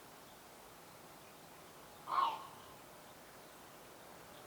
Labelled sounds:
Eurasian Bittern (Botaurus stellaris)
- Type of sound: nocturnal flight call
- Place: Purmerend, Purmerend, Noord-Holland, Netherlands
- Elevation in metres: 0
- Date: 2020-10-18 01:50